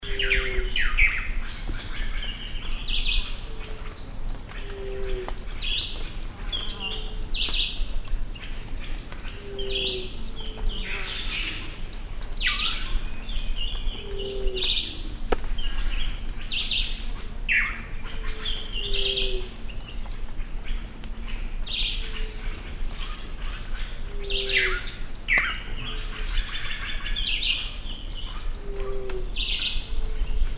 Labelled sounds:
Ruddy Quail-Dove (Geotrygon montana)
- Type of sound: song
- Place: Ubatuba, SP. Folha Seca, Brazil
- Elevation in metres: 10
- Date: 1998-12-05 09:00